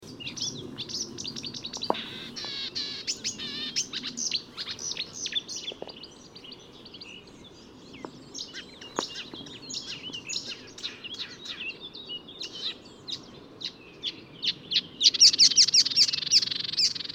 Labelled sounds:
Marsh Warbler (Acrocephalus palustris)
- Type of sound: song
- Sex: male
- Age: adult
- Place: Arrondissement de Pontarlier (near Sainte-Colombe), Doubs, Bourgogne-Franche-Comté, France
- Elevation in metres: 800
- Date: 2022-06-21 06:05